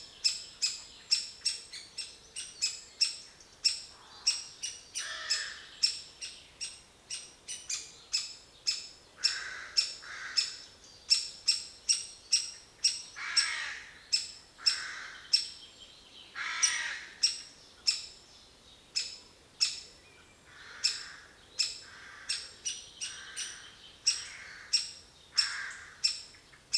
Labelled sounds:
Great Spotted Woodpecker (Dendrocopos major)